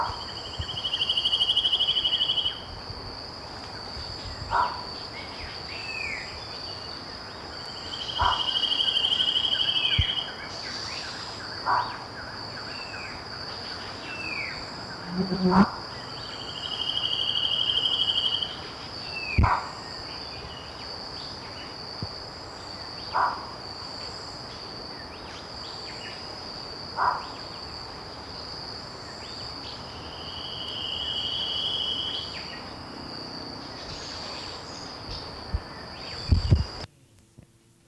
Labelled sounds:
Golden Fruit Dove (Ptilinopus luteovirens)
- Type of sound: call
- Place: near Colo-I-Suva, Viti Levu, Fiji
- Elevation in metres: 100